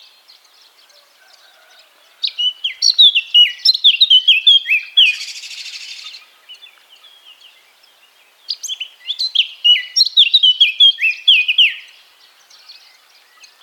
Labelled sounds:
Eurasian Blackcap (Sylvia atricapilla)
- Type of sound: song